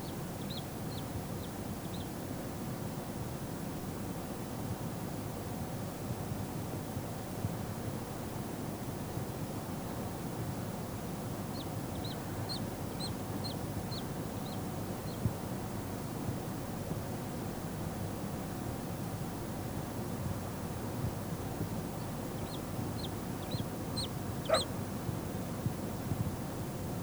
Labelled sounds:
Peruvian Sierra Finch (Phrygilus punensis)
- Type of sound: song